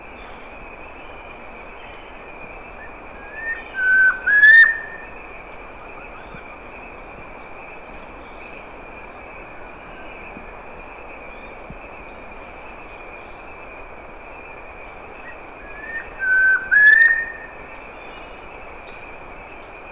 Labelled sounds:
Chestnut-crowned Antpitta (Grallaria ruficapilla)
- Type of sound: song
- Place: Pico Humboldt trail, Merida 2000 -, Venezuela
- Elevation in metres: 3000
- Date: 1997-04-19 07:30